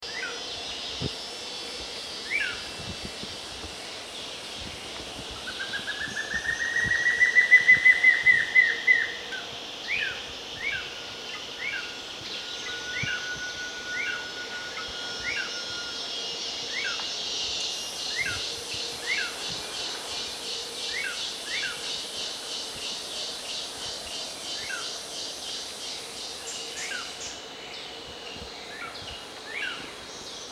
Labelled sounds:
Greyish Mourner (Rhytipterna simplex)
- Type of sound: call, song
- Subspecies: frederici
- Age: adult
- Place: Parauapebas, State of Pará, Brazil
- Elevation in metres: 700
- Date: 2020-10-23 06:30